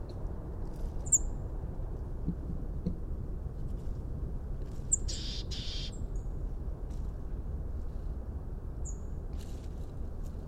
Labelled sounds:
Mexican Chickadee (Poecile sclateri)